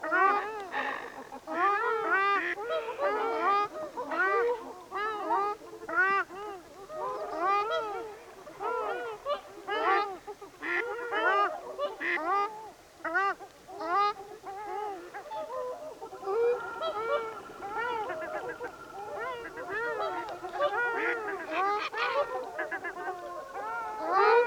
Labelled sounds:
Ruddy Shelduck (Tadorna ferruginea)
- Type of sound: alarm call, call, song
- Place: Tudevtei, Zavkhan, Mongolia
- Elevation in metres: 1700
- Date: 2022-09-07 08:00